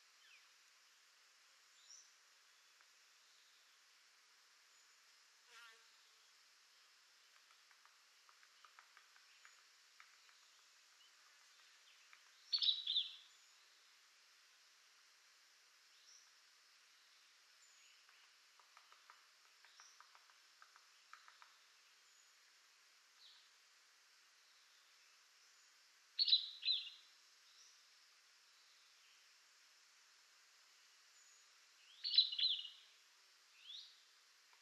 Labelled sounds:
Buff-breasted Flycatcher (Empidonax fulvifrons)
- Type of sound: song phrases